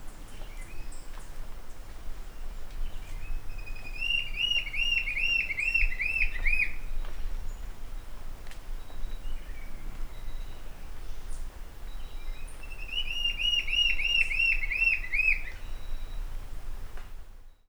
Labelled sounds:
Brown-billed Scythebill (Campylorhamphus pusillus)
- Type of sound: song